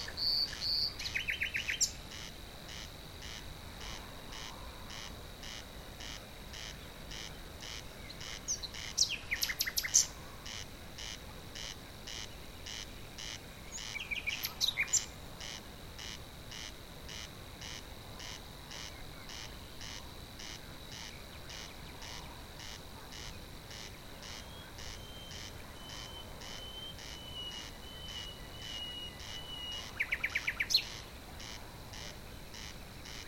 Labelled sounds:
Common Nightingale (Luscinia megarhynchos)
- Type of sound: song